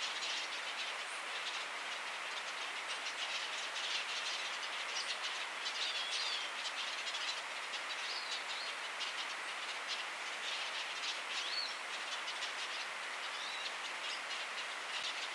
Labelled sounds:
Andean Siskin (Spinus spinescens)
- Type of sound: call